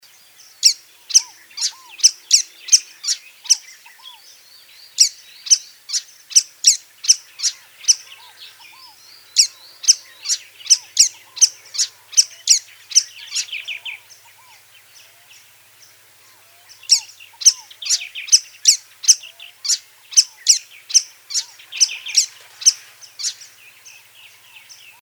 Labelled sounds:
Buffy Hummingbird (Leucippus fallax)
- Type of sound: song
- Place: Araya Peninsula, Sucre, Venezuela
- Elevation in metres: 30
- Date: 2002-05-03 06:30